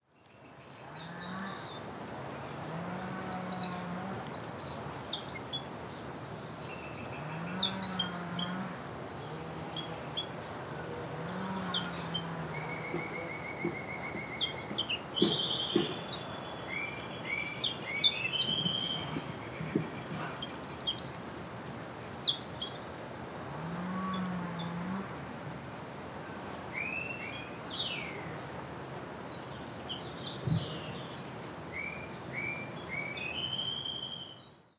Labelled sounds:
Great Tit (Parus major)
- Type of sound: song
- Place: PN Ria Formosa, Lacém, Tavira, Faro, Portugal
- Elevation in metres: 0
- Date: 2021-10-16 08:49